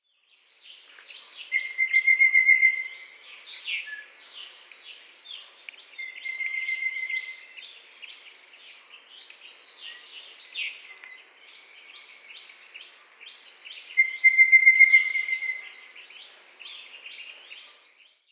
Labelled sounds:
Golden Babbler (Cyanoderma chrysaeum)
- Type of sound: song
- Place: Upper Border Police Checkpoint, Doi Lang, Thailand
- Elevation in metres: 2000
- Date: 2016-03-05 08:30